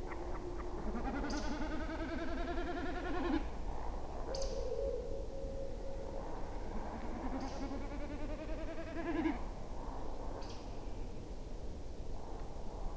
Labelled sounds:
Ural Owl (Strix uralensis)
- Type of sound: song